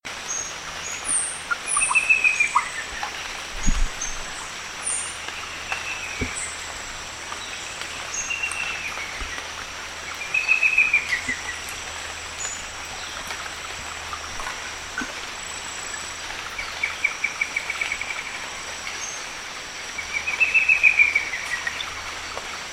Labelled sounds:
Todd's Antwren (Herpsilochmus stictocephalus)
- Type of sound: song
- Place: Roura, Crique Saint-Georges, French Guiana
- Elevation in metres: 10
- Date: 2018-06-03 09:30